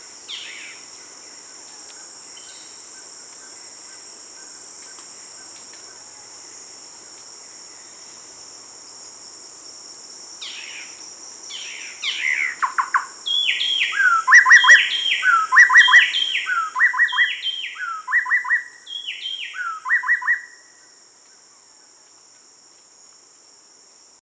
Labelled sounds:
Moustached Wren (Pheugopedius genibarbis)